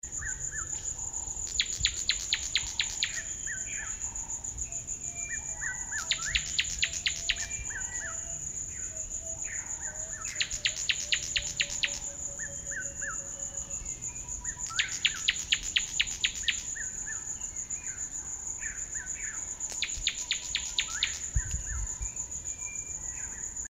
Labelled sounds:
Hartert's Camaroptera (Camaroptera harterti)
- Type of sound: call
- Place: Santa Ambuleia, Angola
- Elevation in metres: 130
- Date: 2019-10-29 10:30